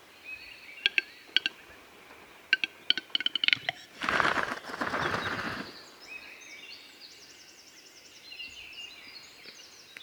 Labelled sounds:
Western Capercaillie (Tetrao urogallus)
- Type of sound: song